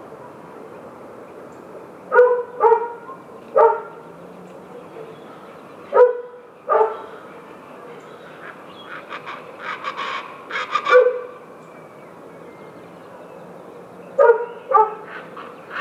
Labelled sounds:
Plain Chachalaca (Ortalis vetula)
- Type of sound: song